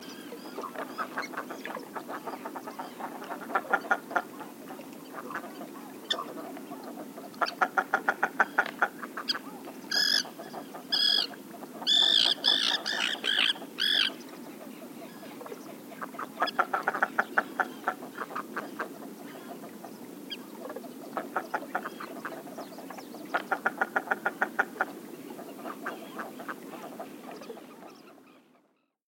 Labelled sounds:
Common Merganser (Mergus merganser)
- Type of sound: call
- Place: Chablais de Cudrefin, VD, Switzerland
- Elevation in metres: 420
- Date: 2017-07-06 10:30